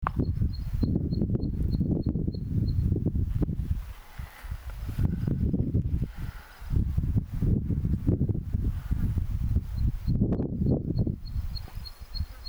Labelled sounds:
Neddicky (Cisticola fulvicapilla)
- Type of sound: call
- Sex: male
- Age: adult
- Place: Mnt Everest NR slope, Mnt Everest NR, Harrismith, Free State, South Africa
- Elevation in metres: 1900
- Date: 2021-11-04 09:30